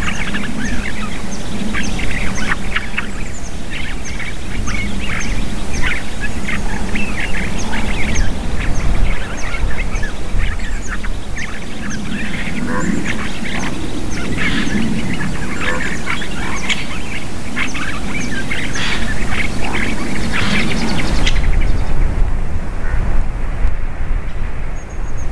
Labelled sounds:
Fieldfare (Turdus pilaris)
- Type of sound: song